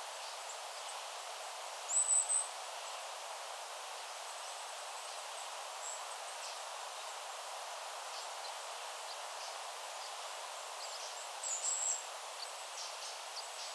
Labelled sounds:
Goldcrest (Regulus regulus)